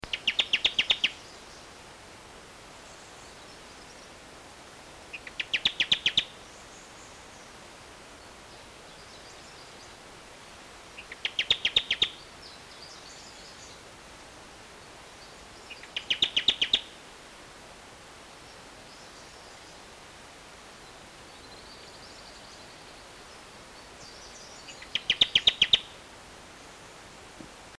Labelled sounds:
Common Newtonia (Newtonia brunneicauda)
- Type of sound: song
- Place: Ifaty area, Moramora bungalow complex, Madagascar
- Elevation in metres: 10
- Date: 1993-10-13